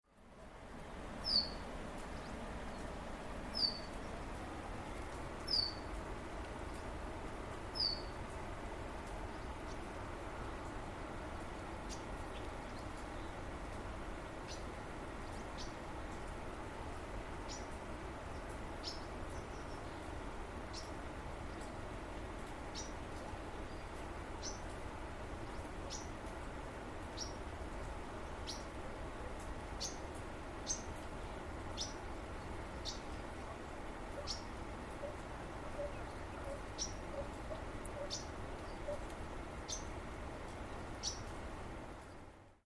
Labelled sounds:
Greater Double-collared Sunbird (Cinnyris afer)
- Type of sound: call
- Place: Mbabane, Swaziland
- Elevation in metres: 1250
- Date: 2010-06-10 07:30
- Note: Two types of calls (advertising and contact?)